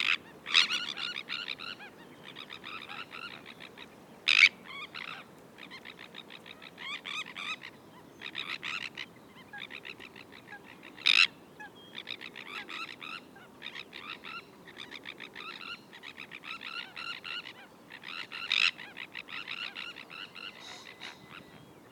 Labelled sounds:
Sandwich Tern (Thalasseus sandvicensis)